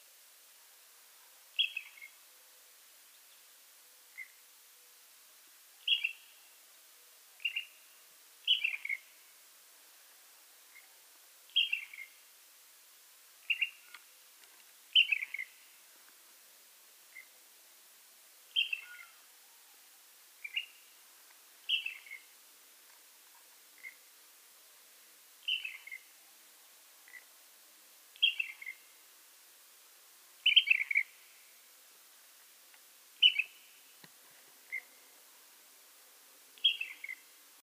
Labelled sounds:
Ash-throated Flycatcher (Myiarchus cinerascens)
- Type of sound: dawn song